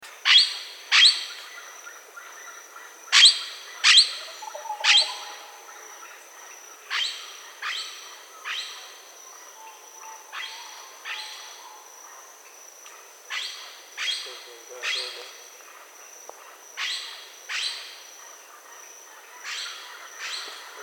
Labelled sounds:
Blue-headed Parrot (Pionus menstruus)
- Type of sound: flight call
- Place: Venezuela road to the Rio Cuyuni east of Tumeremo, Bolivar, Venezuela
- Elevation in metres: 200
- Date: 2006-12-30 06:15